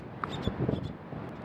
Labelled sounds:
Damara Tern (Sternula balaenarum)
- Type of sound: call
- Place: Port Elizabeth, Port Elizabeth, Eastern Cape, South Africa
- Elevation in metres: 0
- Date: 2016-09-11 09:30